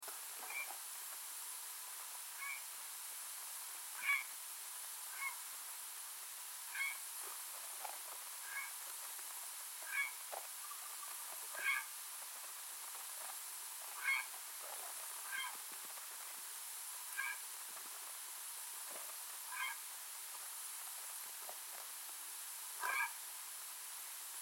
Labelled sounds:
Grey Heron (Ardea cinerea)
- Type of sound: flight call, nocturnal flight call
- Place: Larrau, Pyrénées-Atlantiques, Nouvelle-Aquitaine, France
- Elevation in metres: 1300
- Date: 2020-08-31 23:00